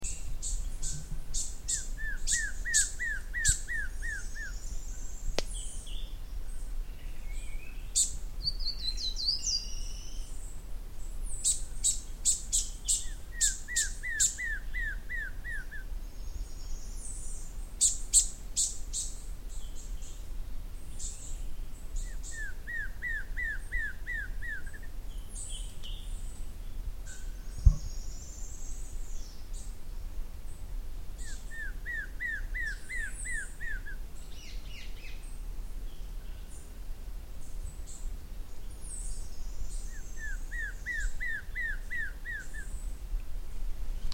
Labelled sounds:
White-bearded Antshrike (Biatas nigropectus)
- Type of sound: song
- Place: Braço Paula Ramos, between Luiz Alves and Massaranduba, Santa Catarina, Brazil
- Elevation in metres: 400
- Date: 2008-08-05